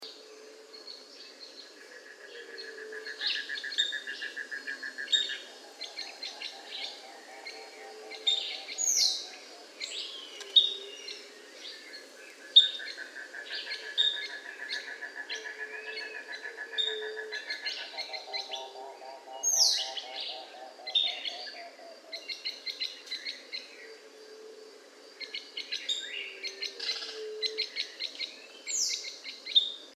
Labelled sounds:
Mangrove Cuckoo (Coccyzus minor)
- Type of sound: call
- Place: Arroyo La Aduana, Álamos, Sonora, Mexico
- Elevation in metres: 600
- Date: 2019-07-23 07:55
- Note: not seen; is this a duet, with the lower frequency bird increasing the volume when the first bird ends? (or one bird using both syringes??)